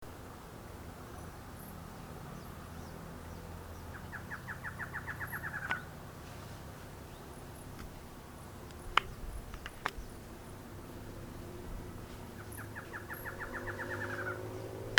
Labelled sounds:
Bar-crested Antshrike (Thamnophilus multistriatus)
- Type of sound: song
- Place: Guayabal de Síquima, Cundinamarca, Colombia
- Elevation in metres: 1600
- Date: 2014-12-28 10:30